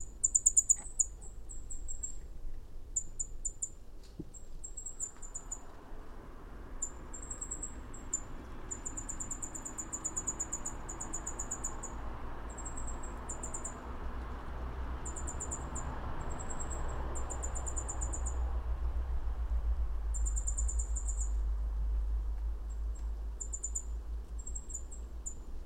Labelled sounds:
Cinnamon-tailed Sparrow (Peucaea sumichrasti)
- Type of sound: alarm call
- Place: El Portillo, Magdalena Tequisistlán, Oaxaca, Mexico
- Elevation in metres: 240
- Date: 2016-02-27 14:00